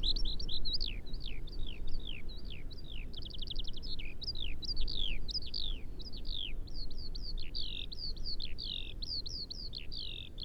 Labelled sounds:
Eurasian Skylark (Alauda arvensis)
- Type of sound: song